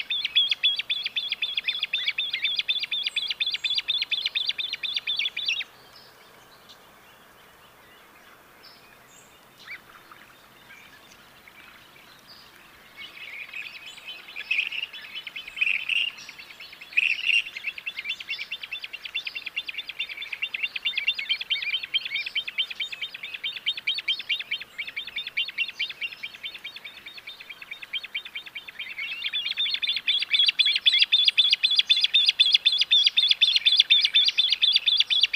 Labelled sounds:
Western Grebe (Aechmophorus occidentalis)
- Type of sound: begging call